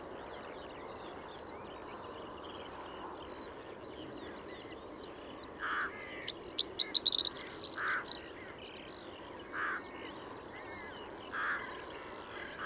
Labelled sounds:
Corn Bunting (Emberiza calandra)
- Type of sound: song